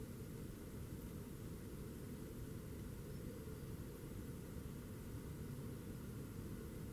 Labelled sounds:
Common Sandpiper (Actitis hypoleucos)
- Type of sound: nocturnal flight call
- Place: Barcelona, Barcelona, Catalunya, Spain
- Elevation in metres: 80
- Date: 2022-10-08 00:30